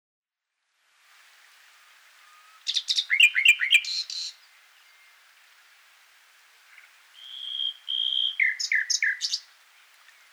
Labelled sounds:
Common Nightingale (Luscinia megarhynchos)
- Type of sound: song
- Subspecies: golzii
- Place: Urquendeu, Akmola, Kazakhstan
- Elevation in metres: 320
- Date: 2013-06-02 18:00